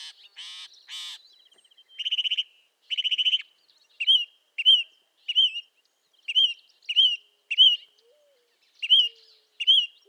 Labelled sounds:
Northern Mockingbird (Mimus polyglottos)